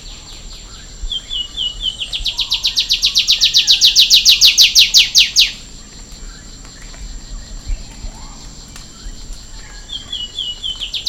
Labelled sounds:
Buff-rumped Warbler (Myiothlypis fulvicauda)
- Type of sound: song